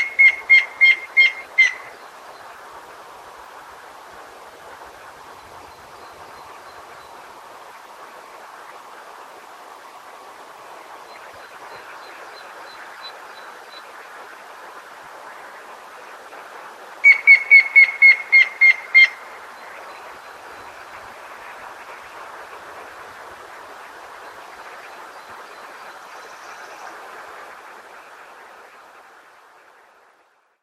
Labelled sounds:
Grey-headed Woodpecker (Picus canus)
- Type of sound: call